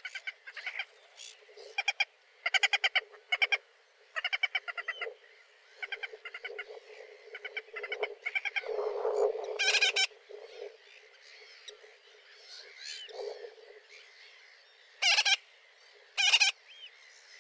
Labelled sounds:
Gull-billed Tern (Gelochelidon nilotica)